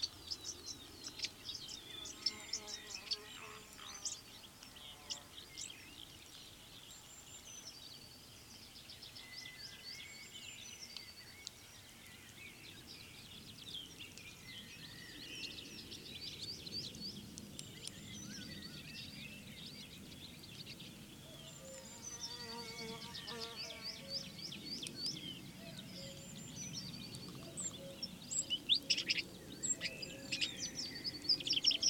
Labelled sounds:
Red-backed Shrike (Lanius collurio)